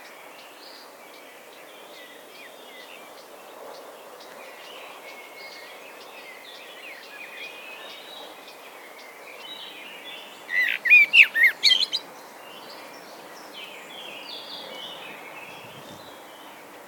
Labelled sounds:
Common Blackbird (Turdus merula)
- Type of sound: song